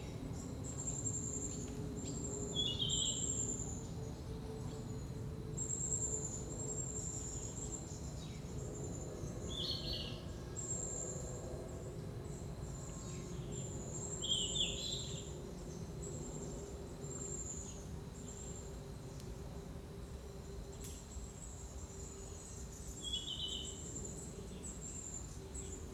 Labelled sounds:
Yellow-rumped Flycatcher (Ficedula zanthopygia)
- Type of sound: song